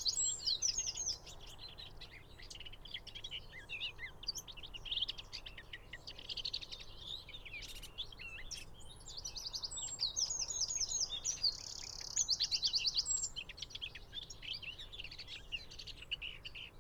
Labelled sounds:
Lesser Whitethroat (Curruca curruca)